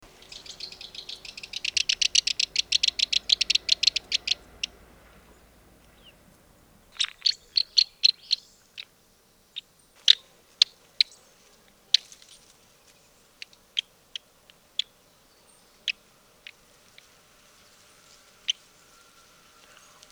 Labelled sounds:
Berlepsch's Canastero (Asthenes berlepschi)
- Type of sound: call
- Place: Sorata, La Paz, Bolivia
- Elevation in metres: 2800
- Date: 2013-08-25 11:50
- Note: calls from the same pair as in XC146964